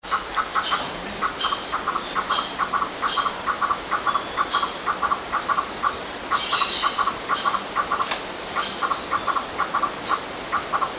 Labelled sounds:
Song Wren (Cyphorhinus phaeocephalus)
- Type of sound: song
- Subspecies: lawrencii
- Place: Torti, San Francisco Nature Reserve, Panama
- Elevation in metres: 300
- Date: 2009-01-18
- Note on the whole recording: Three songs from one bird at the reserve along the line of hills, known locally as El Padre